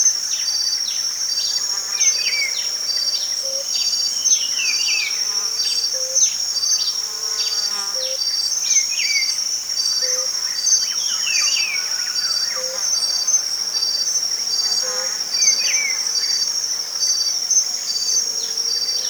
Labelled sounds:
Buff-throated Saltator (Saltator maximus)
- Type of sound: song